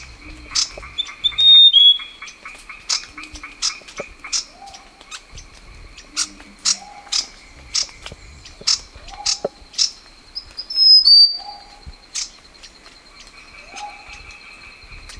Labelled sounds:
Mountain Tailorbird (Phyllergates cucullatus)